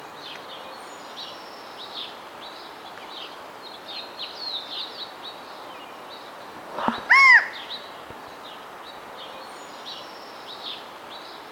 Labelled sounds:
California Quail (Callipepla californica)
- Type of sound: call
- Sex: male
- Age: adult
- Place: Vancouver Island (near Victoria), Capital, British Columbia, Canada
- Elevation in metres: 10
- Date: 2021-05-12 16:30
- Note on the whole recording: Natural calls from single male perched 1 meter above ground in shrubs near ocean